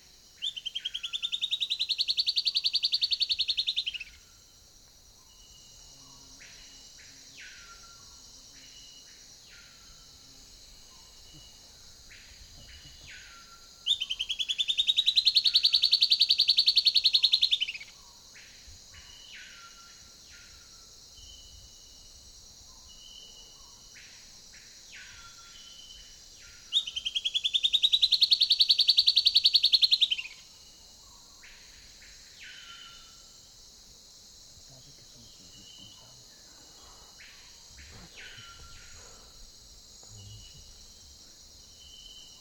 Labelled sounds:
Silvered Antbird (Sclateria naevia)